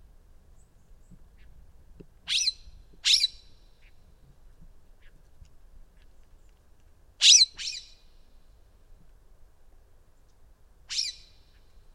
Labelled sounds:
Woodhouse's Scrub Jay (Aphelocoma woodhouseii)
- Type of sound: call